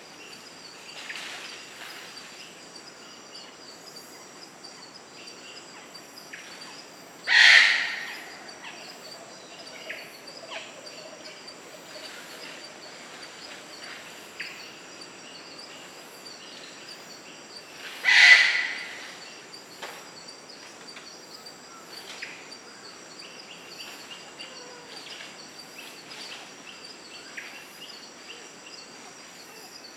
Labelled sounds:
Eclectus Parrot (Eclectus roratus)
- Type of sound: call